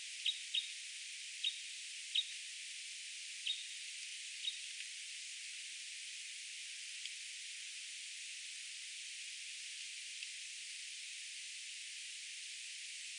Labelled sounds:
Red Crossbill (Loxia curvirostra)
- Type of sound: call